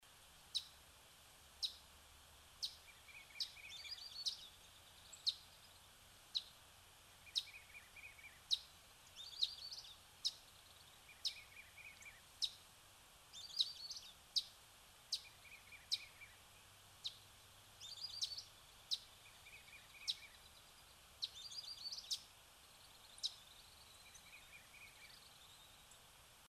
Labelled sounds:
Ruby-crowned Tanager (Tachyphonus coronatus)
- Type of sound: call
- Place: Rio Carreiro, Serafina Corrêa, Rio Grande do Sul, Brazil
- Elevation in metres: 450
- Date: 2009-09-16